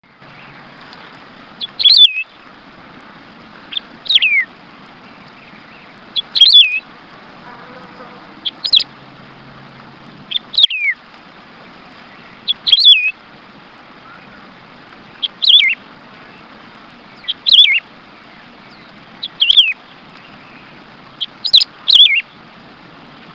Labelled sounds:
Wedge-tailed Grass Finch (Emberizoides herbicola)
- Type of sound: song
- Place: Itu, São Paulo, Brazil
- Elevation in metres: 590
- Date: 2009-09-26 08:25
- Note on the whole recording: in response of playback